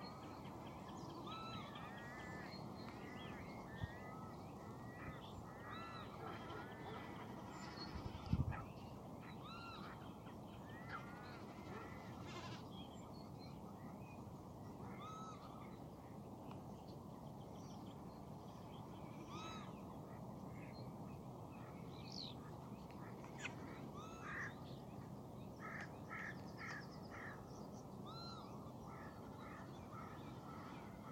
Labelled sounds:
Common Snipe (Gallinago gallinago)
- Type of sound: call